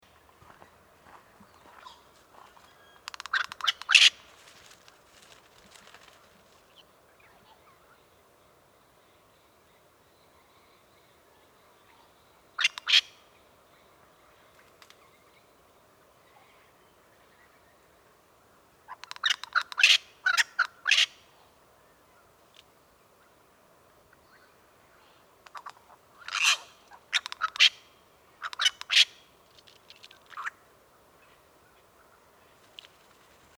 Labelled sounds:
Little Wattlebird (Anthochaera chrysoptera)
- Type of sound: call, song
- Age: adult
- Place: Bakers Beach, Tasmania, Australia
- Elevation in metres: 10
- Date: 2020-06-13 10:00
- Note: Perched on a branch just above a Yellow Wattlebird it was chasing earlier. Yellow Wattlebird calls at 0:26